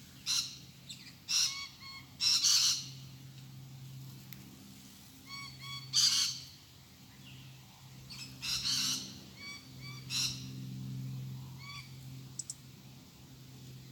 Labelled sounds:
Yellow-throated Miner (Manorina flavigula)
- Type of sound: song